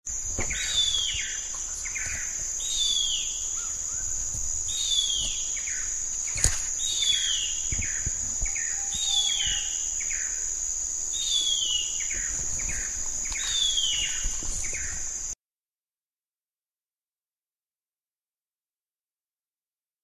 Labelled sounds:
Harpy Eagle (Harpia harpyja)
- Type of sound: call
- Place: Gareno Lodge, 80km east of Tena, Napo, Ecuador
- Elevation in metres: 400
- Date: 2007-07-02 9:00
- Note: Call from a 1 year old juv in the nest tree